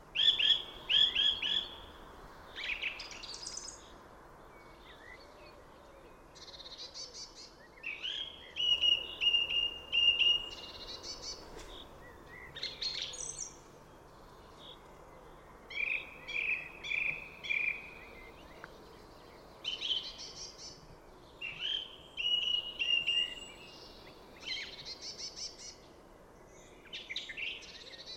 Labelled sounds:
Song Thrush (Turdus philomelos)
- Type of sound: song
- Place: Karlshamn Municipality, Blekinge län, Sweden
- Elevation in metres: 0
- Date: 2021-04-04 07:30